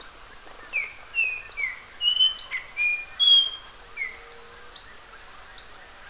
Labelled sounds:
Yellow-backed Oriole (Icterus chrysater)
- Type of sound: song
- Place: Uxmal Ruins, Yucatan, Yucatan, Mexico
- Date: 1998-11-28 07:00
- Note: ID certainty 80%. (Archiv. tape 71 side A track 32 seq. A)